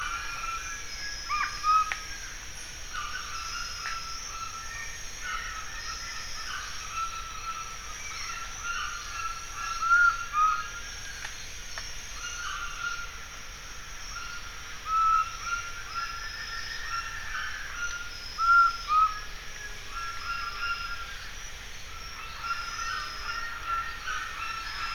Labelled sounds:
Large-headed Flatbill (Ramphotrigon megacephalum)
- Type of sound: song
- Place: Rio Cristalino Jungle Lodge, Mato Grosso, Brazil
- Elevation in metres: 200
- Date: 2005-07-22 08:00
- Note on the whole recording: ID certainty 100%. (Archiv. tape 372 side B track 52 seq. B)